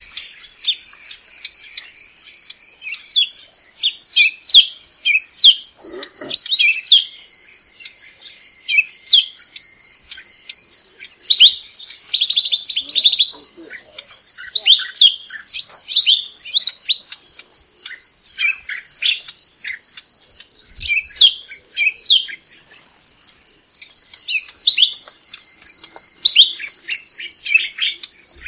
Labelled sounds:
Lesser Green Leafbird (Chloropsis cyanopogon)
- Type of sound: call, song
- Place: Rainforest Discovery Center, Forest Trail, Sepilok, Sandakan, Sabah, Malaysia
- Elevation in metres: 20
- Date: 2015-01-10 10:00